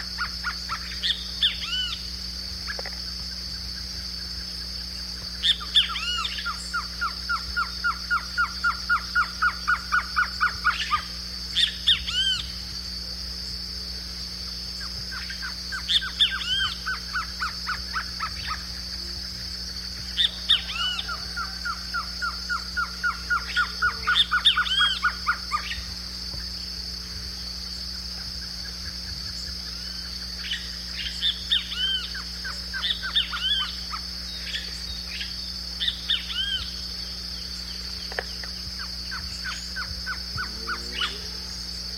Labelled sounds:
Blue-crowned Trogon (Trogon curucui)
- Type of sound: song